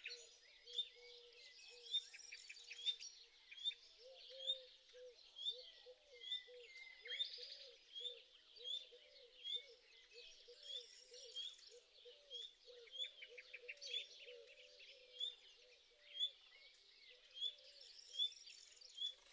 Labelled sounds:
Common Blackbird (Turdus merula)